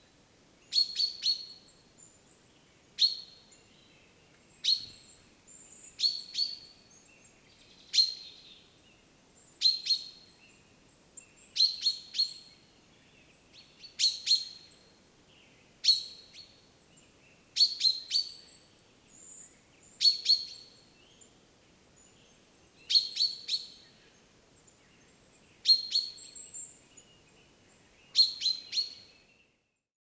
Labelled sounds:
Common Chaffinch (Fringilla coelebs)
- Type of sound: call